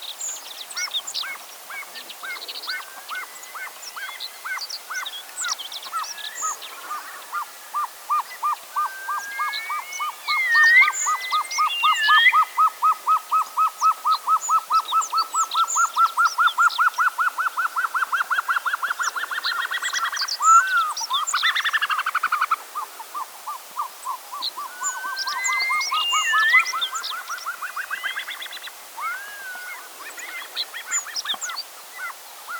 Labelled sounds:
Altai Snowcock (Tetraogallus altaicus)